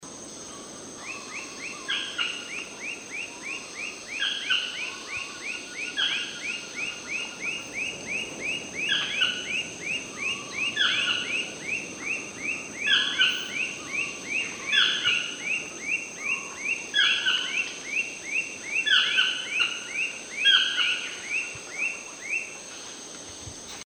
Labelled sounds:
Black-breasted Puffbird (Notharchus pectoralis)
- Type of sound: song
- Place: Sendero El Valle - Utria (second part), Colombia
- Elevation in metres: 30
- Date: 2014-03-06